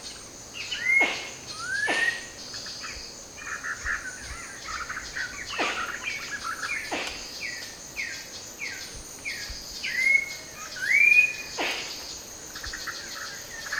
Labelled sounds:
Tanzanian Illadopsis (Illadopsis distans)
- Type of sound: song
- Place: Pugu Hills Nature Forest, Tanzania
- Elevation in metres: 216
- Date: 2021-01-22 18:43